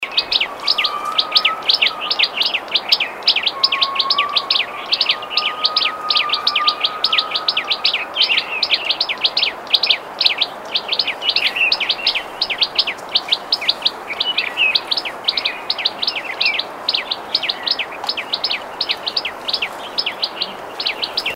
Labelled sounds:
Common Tailorbird (Orthotomus sutorius)
- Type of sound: call
- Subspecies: patia
- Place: Tashigang, Trashigang, Bhutan
- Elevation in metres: 800
- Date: 2012-11-19 14:30
- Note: Two birds flitting about in a bush line next to the road